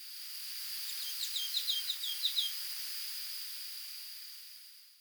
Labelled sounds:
Yellow Penduline Tit (Anthoscopus parvulus)
- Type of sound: song
- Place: Dindefelo-Segou, Kédougou, Senegal
- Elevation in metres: 160
- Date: 2018-02-26 16:45
- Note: Probably same bird as XC405753